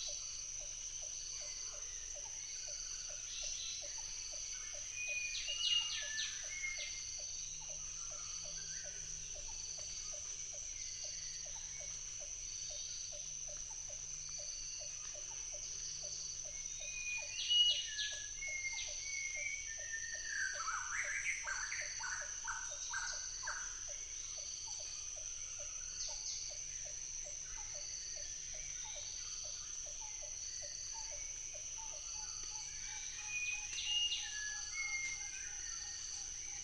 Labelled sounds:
Sooty-capped Babbler (Malacopteron affine)
- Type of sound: song